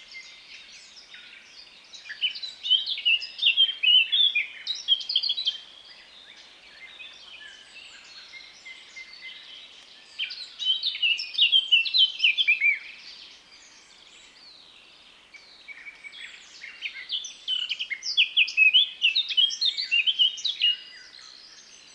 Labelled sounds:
Eurasian Blackcap (Sylvia atricapilla)
- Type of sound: song